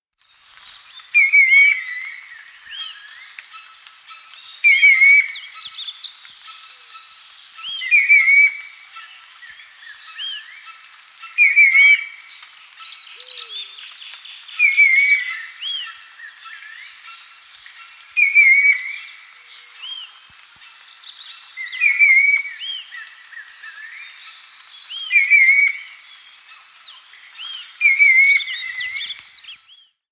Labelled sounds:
Watkins's Antpitta (Grallaria watkinsi)
- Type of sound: song
- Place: Macara - Sozoranga, Loja 600 -, Ecuador
- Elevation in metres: 1200
- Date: 1993-12-22